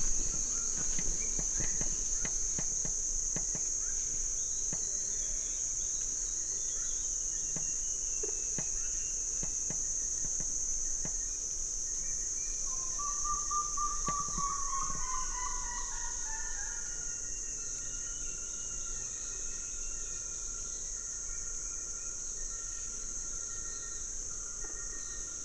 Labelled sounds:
Red-billed Dwarf Hornbill (Lophoceros camurus)
- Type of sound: song